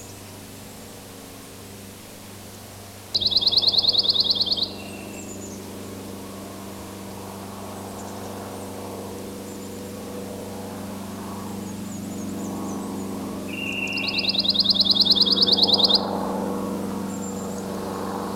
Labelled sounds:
Pine Warbler (Setophaga pinus)
- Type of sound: song